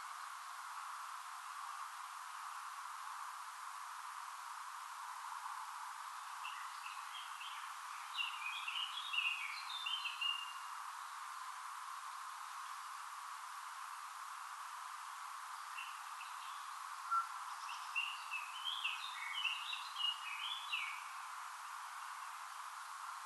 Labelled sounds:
Eurasian Blackcap (Sylvia atricapilla)
- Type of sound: song